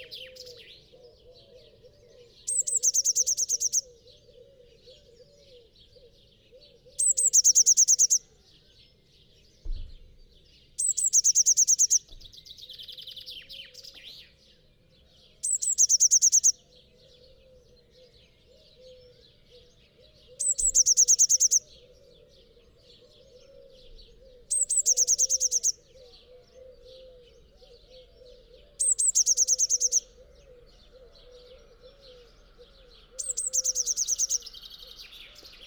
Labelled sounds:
Eurasian Blue Tit (Cyanistes caeruleus)
- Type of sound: song